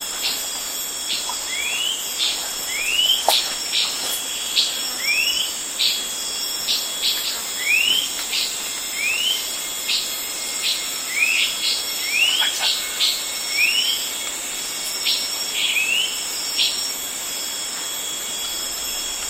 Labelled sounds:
Horsfield's Babbler (Malacocincla sepiaria)
- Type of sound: call
- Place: Tabin Wildlife Preserve, Lahad Datu, Sabah, Malaysia
- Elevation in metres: 280
- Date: 2013-08-24 10:00